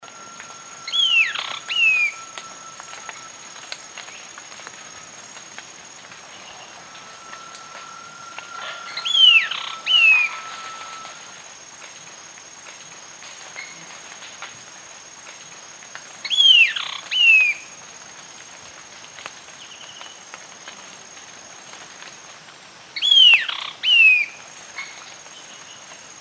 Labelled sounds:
Ringed Antpipit (Corythopis torquatus)
- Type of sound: song
- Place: Rio São Tomé, Parque Nacional do Juruena, Apiacás, Mato Grosso, Brazil
- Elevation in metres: 110
- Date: 2008-03-06 7:45
- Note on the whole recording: DCB 613-23B